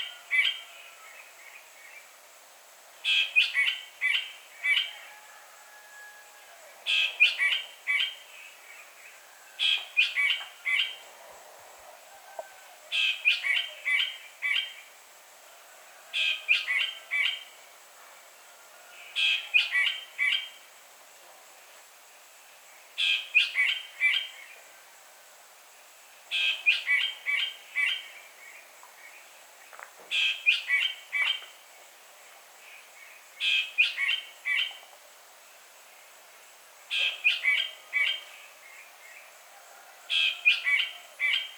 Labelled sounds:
Fork-tailed Drongo (Dicrurus adsimilis)
- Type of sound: song